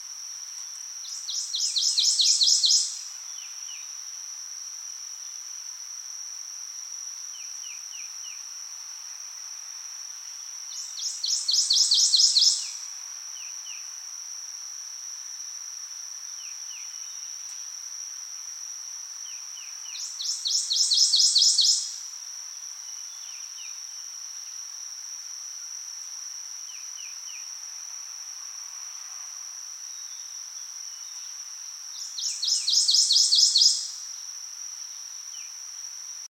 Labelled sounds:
Prothonotary Warbler (Protonotaria citrea)
- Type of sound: song